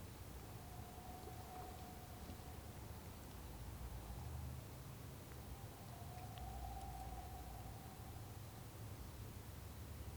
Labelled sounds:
Tawny Owl (Strix aluco)